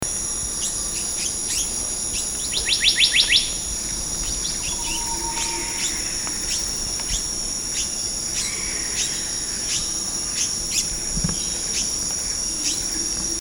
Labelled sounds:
Black-naped Monarch (Hypothymis azurea)
- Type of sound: song
- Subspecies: prophata
- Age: adult
- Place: Kinabatangan District (near Kinabatangan), Bahagian Sandakan, Sabah, Malaysia
- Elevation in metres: 20
- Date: 2022-05-25 07:00